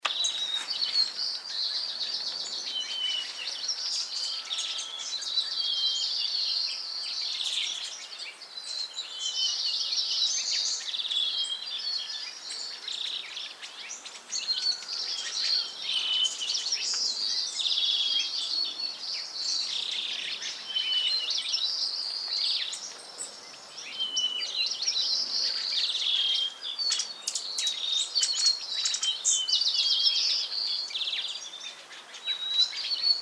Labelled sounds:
White-crowned Sparrow (Zonotrichia leucophrys)
- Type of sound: song
- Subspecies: gambelii
- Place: Point Loma, San Diego, California, United States
- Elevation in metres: 100
- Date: 2001-04-06 07:15
- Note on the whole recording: song chorus of wintering flock (an "A" as a chorus, a "D" if you are trying to separate songs); also loud calls (early) and song (late) of wintering Dark-eyed Junco